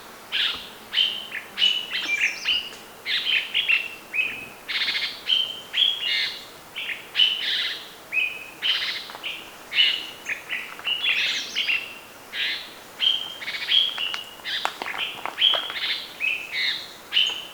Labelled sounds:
Ashy Bulbul (Hemixos flavala)
- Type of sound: song